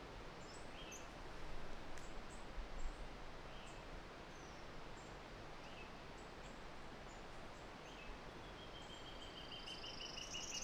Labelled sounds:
Western Fire-eye (Pyriglena maura)
- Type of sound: song